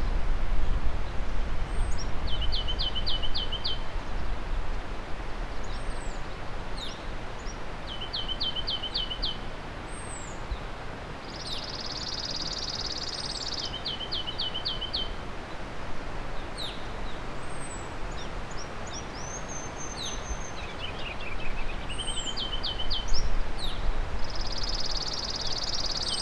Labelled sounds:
Ruby-crowned Kinglet (Corthylio calendula)
- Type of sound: song